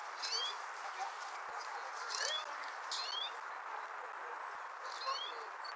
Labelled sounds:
Common Redpoll (Acanthis flammea)
- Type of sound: call
- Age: adult
- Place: Groenekan, De Bilt, Utrecht, Netherlands
- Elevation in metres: 0
- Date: 2023-12-30 15:30